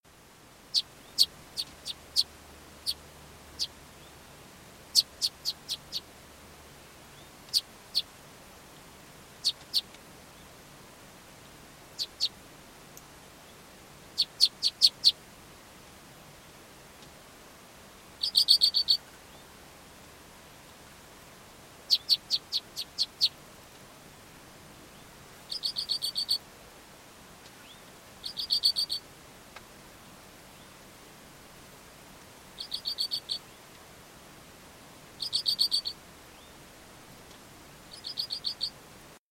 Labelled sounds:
Long-tailed Widowbird (Euplectes progne)
- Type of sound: song
- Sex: male
- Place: Port Alfred, Western District, Eastern Cape, South Africa
- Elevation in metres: 40
- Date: 2017-11-05 09:00
- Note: Single and rapid short note calls from a male Long-tailed Widowbird in full breeding plumage while sitting on a stalk surrounded by coarse grass and reed-like plants at the edge of a dry pan in spring